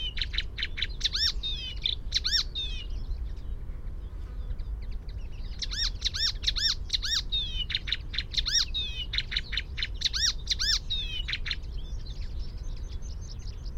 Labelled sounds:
Icterine Warbler (Hippolais icterina)
- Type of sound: song